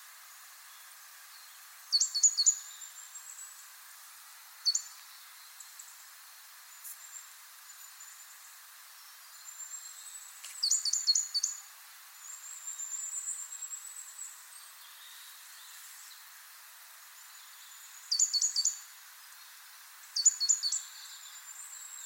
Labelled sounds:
Great Tit (Parus major)
- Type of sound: song
- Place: Convento Franciscano de Montariol, São Victor, Braga, Portugal
- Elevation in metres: 260
- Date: 2021-09-16 10:17